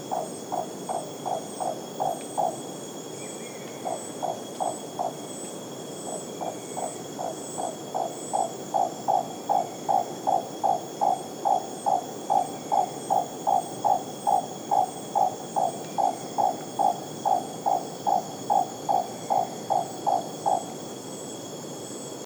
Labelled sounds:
Large-tailed Nightjar (Caprimulgus macrurus)
- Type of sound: song